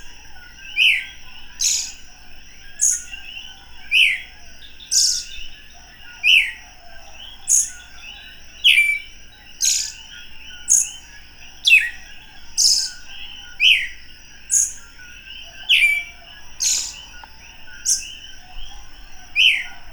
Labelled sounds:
Red-legged Thrush (Turdus plumbeus)
- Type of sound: song